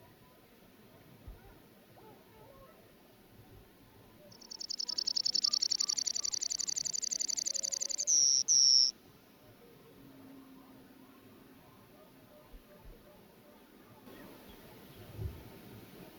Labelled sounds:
Pechora Pipit (Anthus gustavi)
- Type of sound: song